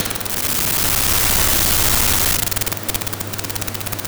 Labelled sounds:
Eurasian meadow katydid (Conocephalus dorsalis)
- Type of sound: calling song
- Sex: male
- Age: adult
- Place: Rheinland-Pfalz, Rodenbacher Bruch, Germany
- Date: 1980-08-18
- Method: studio recording
- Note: Filename: codo8009_250.wav; light: position-detection lamp; tape no.: R80-5; oder CH0952